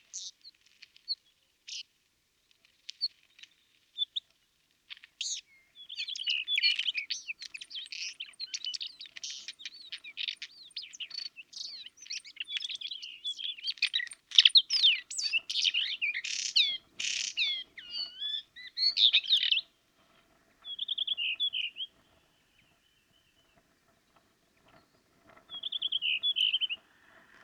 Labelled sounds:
Northern Wheatear (Oenanthe oenanthe)
- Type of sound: call, song, subsong, buzz, interaction call
- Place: Arrondissement de Carpentras (near Bédoin), Vaucluse, Provence-Alpes-Côte d'Azur, France
- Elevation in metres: 1800
- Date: 2022-05-16 09:00